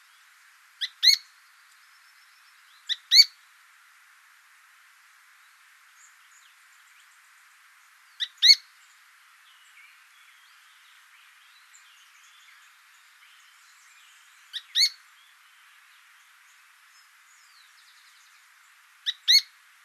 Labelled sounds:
Azara's Spinetail (Synallaxis azarae)
- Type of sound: song
- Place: Santuario Historico Machu Picchu, Urubamba, Cuzco, Peru
- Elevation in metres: 2300
- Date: 2015-05-18 08:30